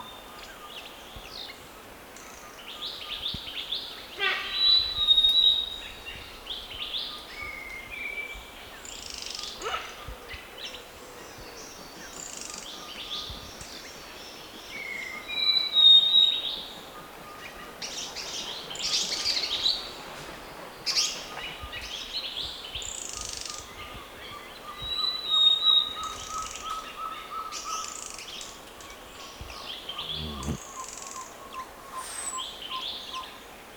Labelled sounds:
Swynnerton's Robin (Swynnertonia swynnertoni)